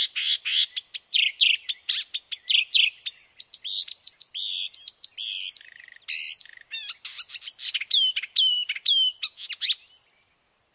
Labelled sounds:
Marsh Warbler (Acrocephalus palustris)